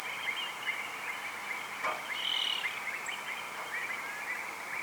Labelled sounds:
Water Rail (Rallus aquaticus)
- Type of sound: nocturnal flight call
- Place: Skanörs södra stadspark, Vellinge Municipality, Skåne län, Sweden
- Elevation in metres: 0
- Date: 2021-03-31 03:02
- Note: Trill call from bird just overhead